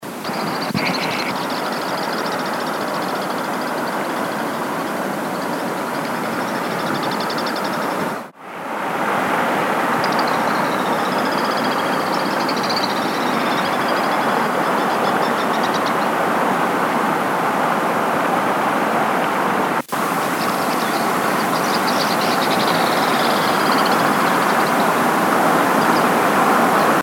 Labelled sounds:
Dark-winged Canastero (Asthenes arequipae)
- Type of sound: song
- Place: Ayacucho/Apurímac: Quebrada Cceñua, Peru
- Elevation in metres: 4200
- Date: 1987-03-13
- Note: Bush-forest of Polylepis incana/besseri with the largest trees in the valley bottom